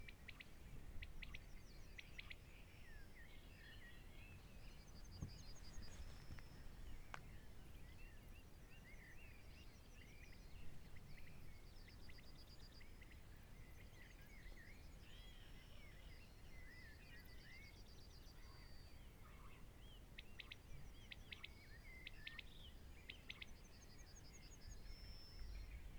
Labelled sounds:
Common Quail (Coturnix coturnix)
- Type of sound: song
- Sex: male
- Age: adult
- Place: Gmina Kościan, Powiat kościański, Wielkopolskie, Poland
- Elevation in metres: 80
- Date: 2020-06-26 03:00
- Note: Farmland close to small mid field pond. No edit. Recorder Zoom H1N